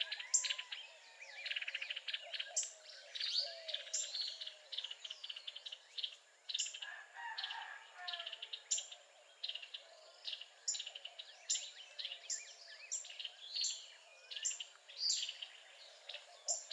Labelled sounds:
Summer Tanager (Piranga rubra)
- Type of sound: call